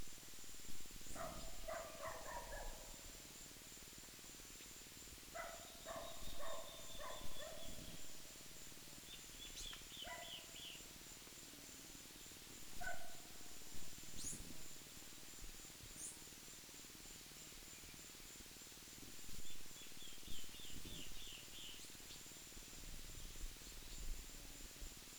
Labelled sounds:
Peruvian Warbling Antbird (Hypocnemis peruviana)
- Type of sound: song